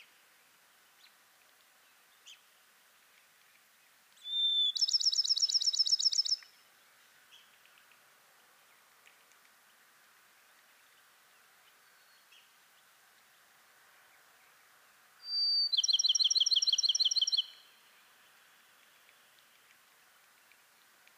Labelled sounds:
Bachman's Sparrow (Peucaea aestivalis)
- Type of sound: song